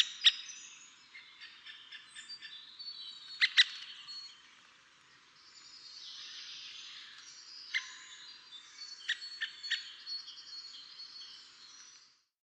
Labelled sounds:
Middle Spotted Woodpecker (Dendrocoptes medius)
- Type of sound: call